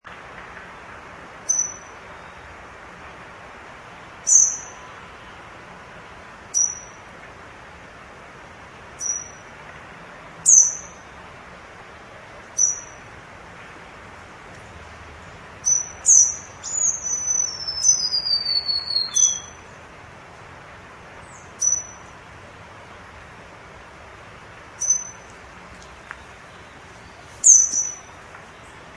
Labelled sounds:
White-rimmed Warbler (Myiothlypis leucoblephara)
- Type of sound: song
- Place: Porto Alegre, RS, Brazil
- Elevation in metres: 15
- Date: 2011-06-24 16:44